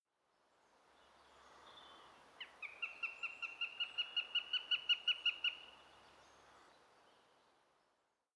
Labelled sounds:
Northern Goshawk (Accipiter gentilis)
- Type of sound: song
- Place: Epe, Epe, Gelderland, Netherlands
- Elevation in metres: 40
- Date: 2017-03-22 12:35